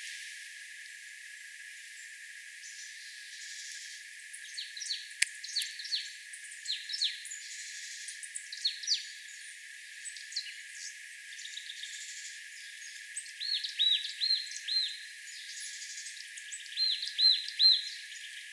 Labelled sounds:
Marsh Tit (Poecile palustris)
- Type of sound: song